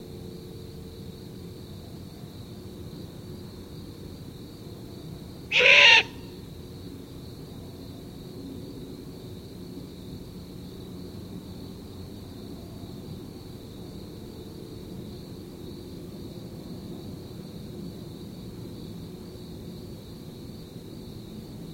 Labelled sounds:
Great Horned Owl (Bubo virginianus)
- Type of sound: begging call